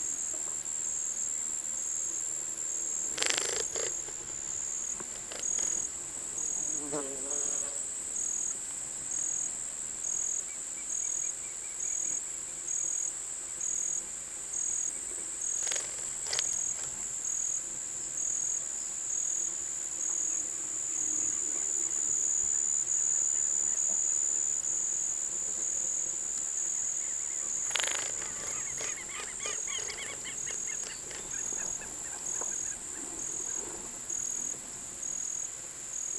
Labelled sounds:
Cock-tailed Tyrant (Alectrurus tricolor)
- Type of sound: call